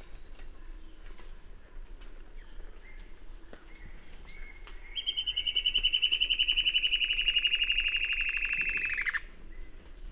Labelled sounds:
White-browed Antbird (Myrmoborus leucophrys)
- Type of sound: song